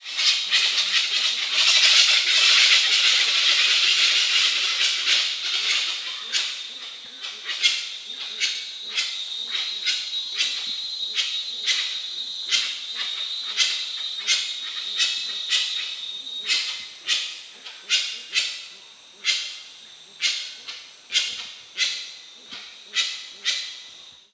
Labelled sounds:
Grey-winged Trumpeter (Psophia crepitans)
- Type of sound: alarm call
- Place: Roura, Montagne des Chevaux, French Guiana
- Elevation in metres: 110
- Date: 2020-03-16 11:00